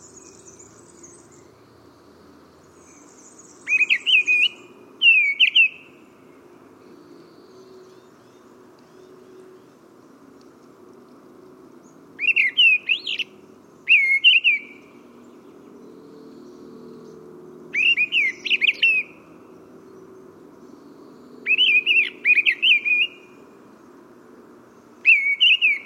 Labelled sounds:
Mistle Thrush (Turdus viscivorus)
- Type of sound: song